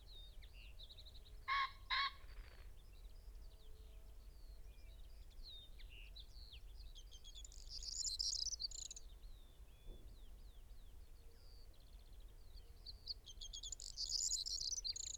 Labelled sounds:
Corn Bunting (Emberiza calandra)
- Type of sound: song